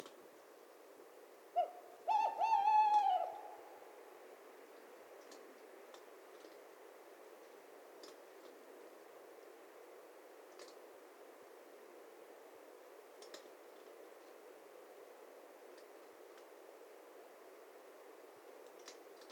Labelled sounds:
Tawny Owl (Strix aluco)
- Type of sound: song
- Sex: male
- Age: adult
- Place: Galez, Hautes-Pyrénées, Occitanie, Barran, France
- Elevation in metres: 460
- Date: 2023-01-02 23:01